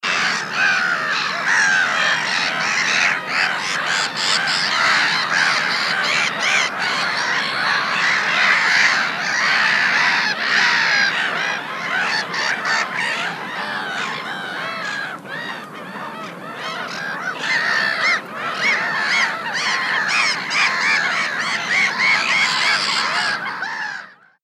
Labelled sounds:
Black-headed Gull (Chroicocephalus ridibundus)
- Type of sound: call
- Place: Fanel BE, Switzerland
- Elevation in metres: 420
- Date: 2014-03-29 08:30